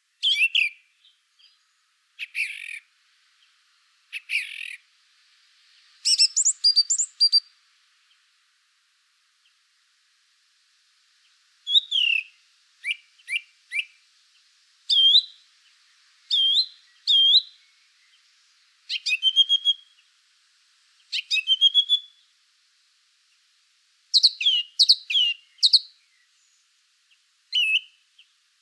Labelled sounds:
Song Thrush (Turdus philomelos)
- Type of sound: song